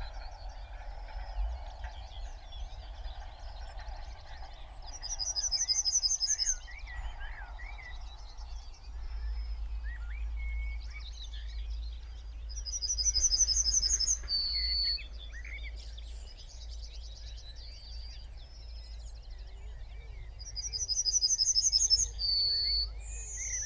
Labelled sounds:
Yellowhammer (Emberiza citrinella)